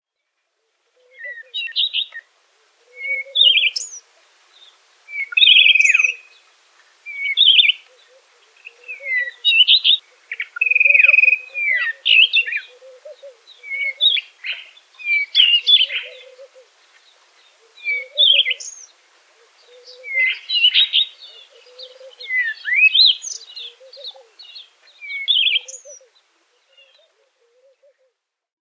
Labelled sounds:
Cape Robin-Chat (Cossypha caffra)
- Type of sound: song
- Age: adult
- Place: JB Marks Local Municipality (near Klipplaatdrif), Southern DC, North West, South Africa
- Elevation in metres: 1500
- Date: 2021-05-29 16:00
- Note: Seeing around overflowing concrete farm dam with lush vegetation around dam